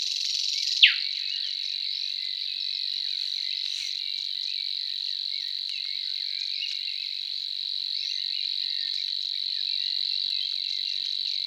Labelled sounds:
Savi's Warbler (Locustella luscinioides)
- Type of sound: song